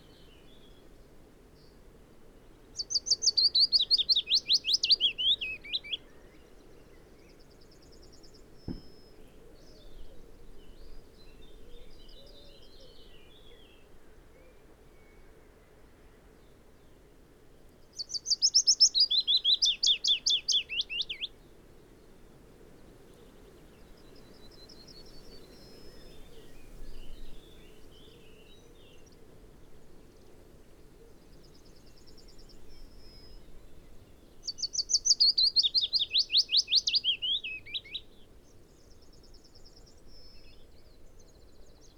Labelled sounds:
Willow Warbler (Phylloscopus trochilus)
- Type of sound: song